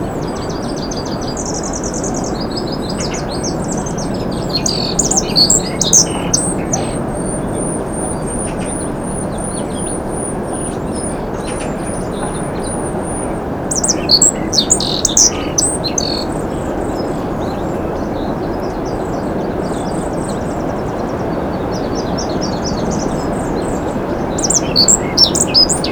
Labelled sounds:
Black-faced Bunting (Emberiza spodocephala)
- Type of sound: song